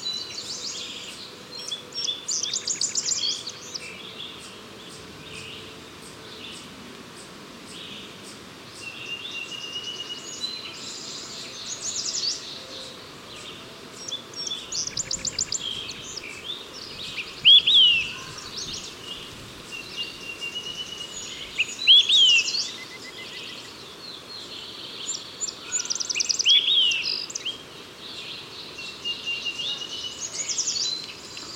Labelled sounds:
Olive-sided Flycatcher (Contopus cooperi)
- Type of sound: song